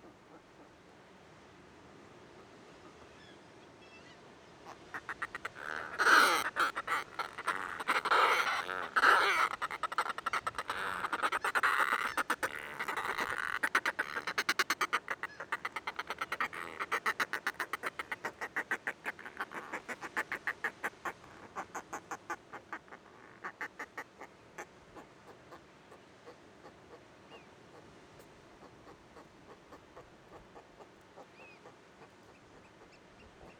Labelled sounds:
Northern Fulmar (Fulmarus glacialis)
- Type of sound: call